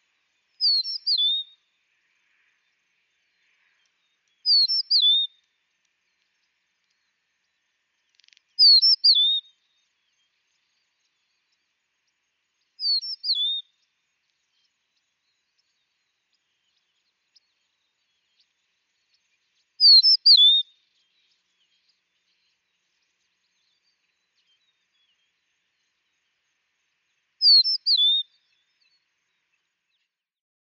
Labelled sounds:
Rufous-naped Lark (Mirafra africana)